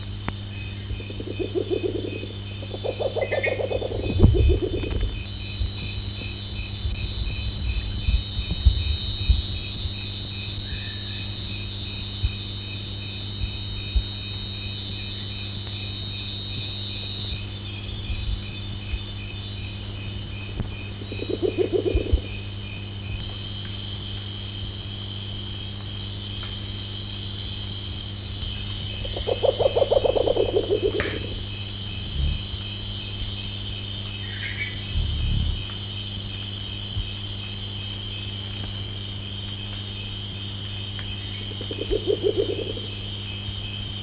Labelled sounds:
Band-bellied Owl (Pulsatrix melanota)
- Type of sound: call
- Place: Pantiacolla Lodge, Madre de Dios, Peru
- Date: 2001-10-08
- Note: Recording (but not sound of interest) edited. three calls by pair. Habitat: Evergreen lowland forest, Terra firme forest. Ref: PC13A081